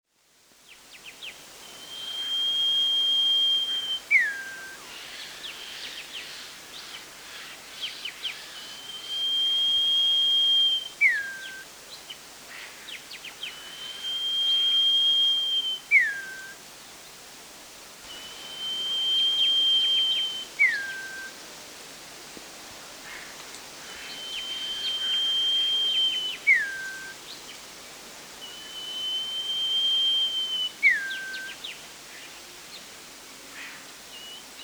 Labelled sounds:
Common Iora (Aegithina tiphia)
- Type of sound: song
- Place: Cat Tien National Park, Cochinchina, Vietnam
- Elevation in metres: 370